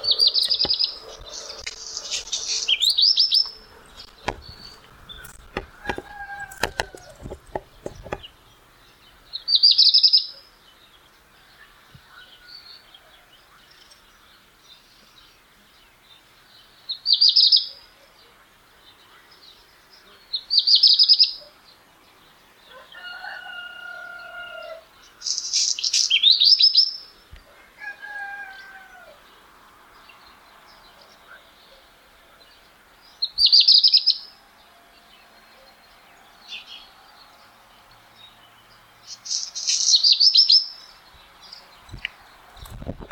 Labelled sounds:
Black Redstart (Phoenicurus ochruros)
- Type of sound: song